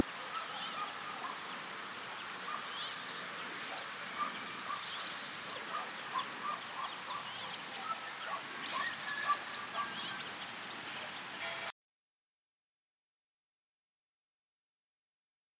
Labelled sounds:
Brambling (Fringilla montifringilla)
- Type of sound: nocturnal flight call
- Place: Solsonès (near Solsona), Lleida, Catalunya, Spain
- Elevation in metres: 700
- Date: 2021-10-24 07:30